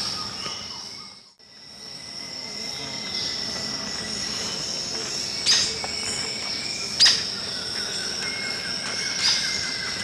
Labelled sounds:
Black-tailed Leaftosser (Sclerurus caudacutus)